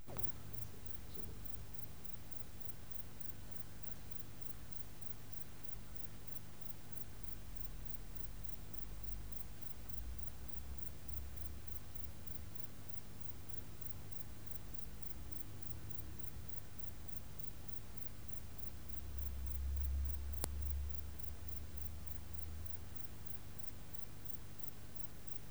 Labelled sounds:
Bog Bush-cricket (Metrioptera brachyptera)
- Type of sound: calling song
- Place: Niedersachsen, Lüneburger Heide bei Soltau, Germany
- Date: 1981-09-03